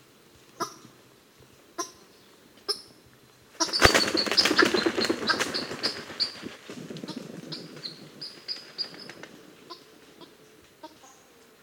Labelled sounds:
Ocellated Turkey (Meleagris ocellata)
- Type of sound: alarm call, call
- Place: Calakmul, Campeche, Mexico
- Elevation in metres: 240
- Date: 2016-08-17 14:30
- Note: Calls from flushed bird